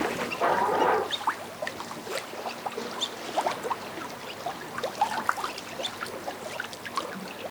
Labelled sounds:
Arctic Tern (Sterna paradisaea)
- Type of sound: flight call
- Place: North Sea, offshore, Germany
- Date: 2010-08-06
- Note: JUV